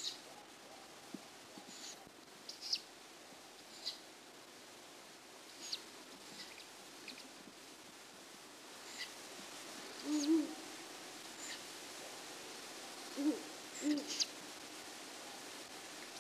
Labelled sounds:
Ural Owl (Strix uralensis)
- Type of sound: call